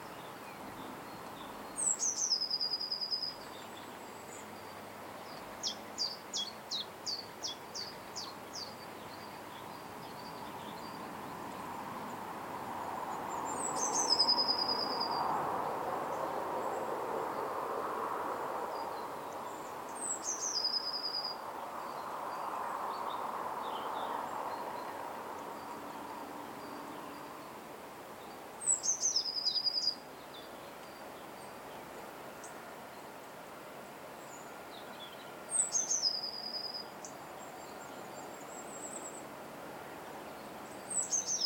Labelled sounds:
Eurasian Blue Tit (Cyanistes caeruleus)